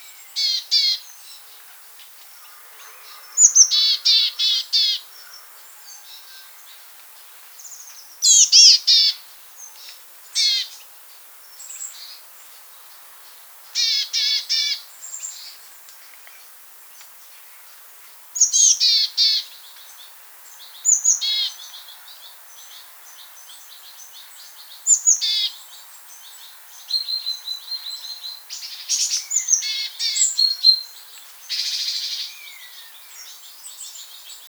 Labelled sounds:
Willow Tit (Poecile montanus)
- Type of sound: call